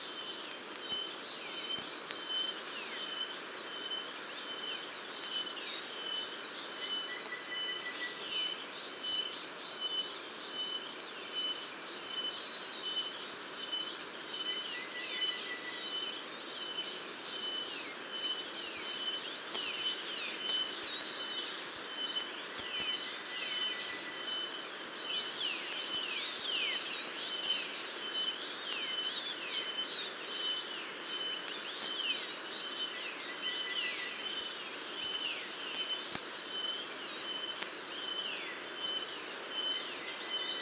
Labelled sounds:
Taiwan Bush Warbler (Locustella alishanensis)
- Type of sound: song
- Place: Guanwu, Taiwan
- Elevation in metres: 2300
- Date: 2020-06-11 06:30